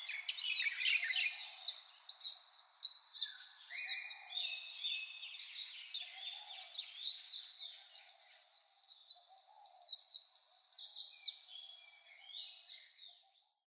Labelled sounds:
Swinhoe's White-eye (Zosterops simplex)
- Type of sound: dawn song